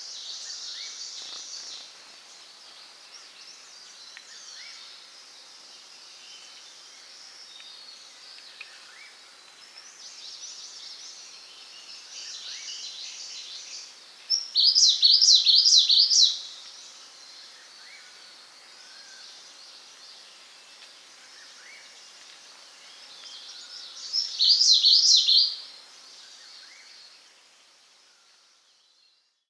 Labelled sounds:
Blyth's Leaf Warbler (Phylloscopus reguloides)
- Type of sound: song